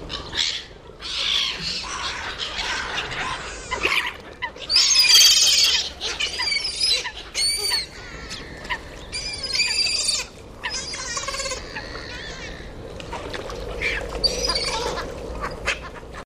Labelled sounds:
Common Gull (Larus canus)
- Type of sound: call